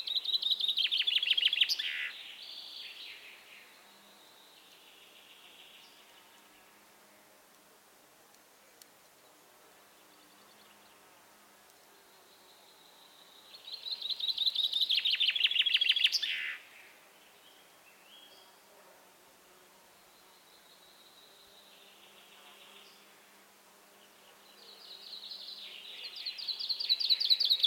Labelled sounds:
Common Chaffinch (Fringilla coelebs)
- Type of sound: song